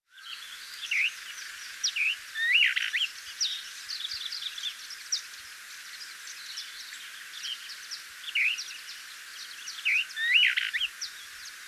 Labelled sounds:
Highland Elaenia (Elaenia obscura)
- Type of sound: Dawn song
- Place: Apaya-Andamarca road, Junín, Peru
- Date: 2008-08-06 06:00
- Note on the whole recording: ID certainty 90%. (Archiv. tape 537 side A track 176 seq. A)